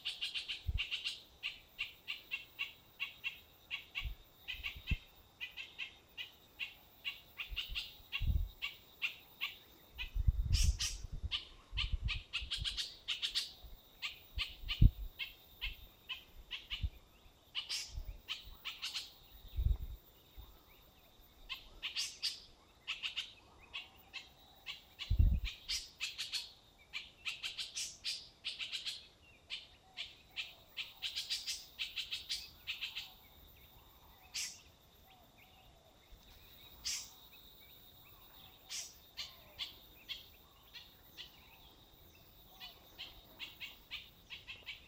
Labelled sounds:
Puff-throated Bulbul (Alophoixus pallidus)